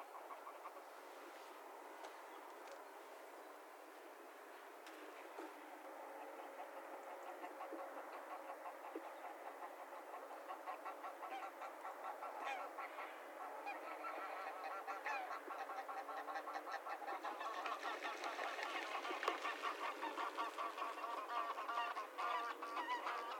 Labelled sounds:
Greylag Goose (Anser anser)